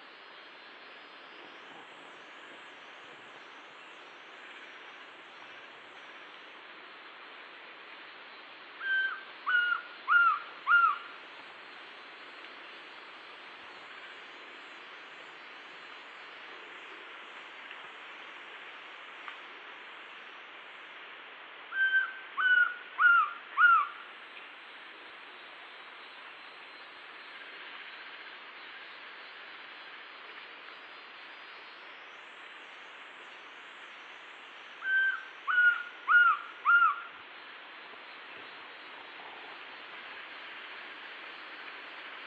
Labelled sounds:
Black-throated Trogon (Trogon rufus)
- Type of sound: song